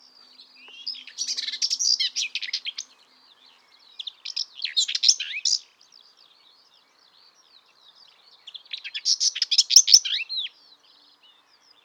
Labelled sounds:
Common Whitethroat (Curruca communis)
- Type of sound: song
- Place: Villepreux, Yvelines, Île-de-France, France
- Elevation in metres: 80
- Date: 2020-04-07 07:00